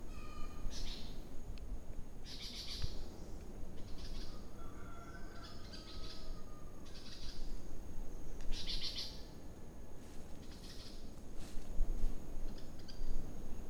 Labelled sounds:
Rarotonga Monarch (Pomarea dimidiata)
- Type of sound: call
- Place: Avatiu Valley, Avarua, Rarotonga, Cook Islands, New Zealand
- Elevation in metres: 150
- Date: 2018-10-12 11:00